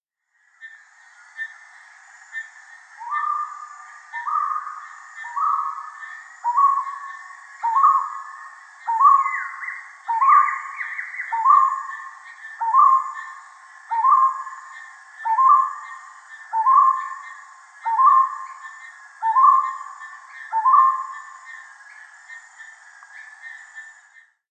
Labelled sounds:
Starred Wood Quail (Odontophorus stellatus)
- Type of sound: song
- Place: Pantiacolla Lodge, Madre de Dios, Peru
- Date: 2009-07-28 18:00
- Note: ID certainty 90%. (Archiv. tape 546 side A track 38 seq. A)